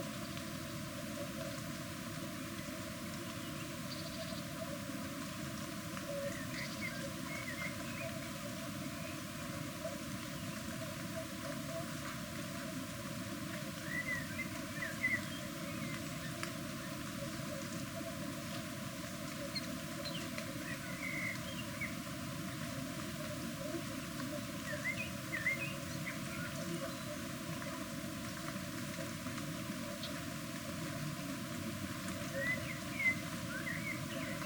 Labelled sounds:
Common Blackbird (Turdus merula)